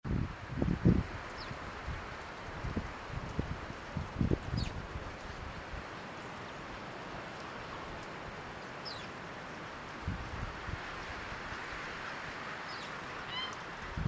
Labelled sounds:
House Sparrow (Passer domesticus)
- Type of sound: call
- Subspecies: domesticus
- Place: Toky, Pidvolochys'kyi district, Ternopil's'ka oblast, Ukraine
- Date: 2017-12-06 12:26